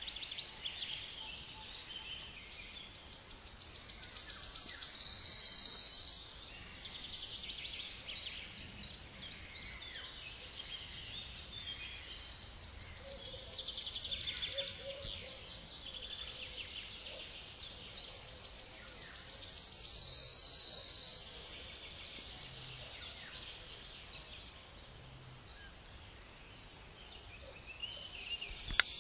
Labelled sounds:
Wood Warbler (Phylloscopus sibilatrix)
- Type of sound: song